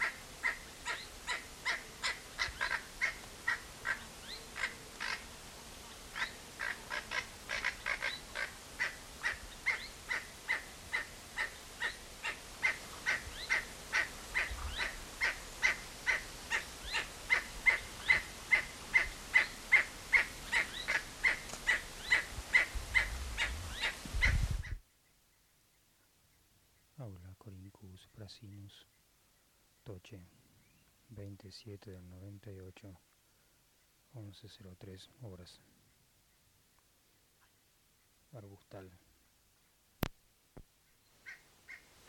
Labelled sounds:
White-throated Toucanet (Aulacorhynchus albivitta)
- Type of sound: song